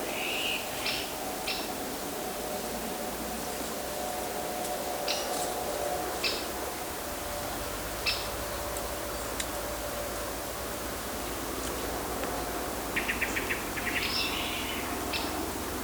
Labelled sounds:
Great Spotted Woodpecker (Dendrocopos major)
- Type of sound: call